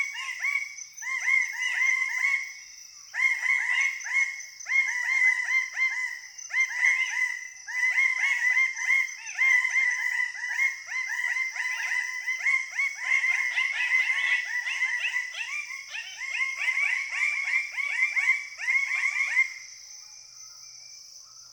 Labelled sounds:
Red Bird-of-paradise (Paradisaea rubra)
- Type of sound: song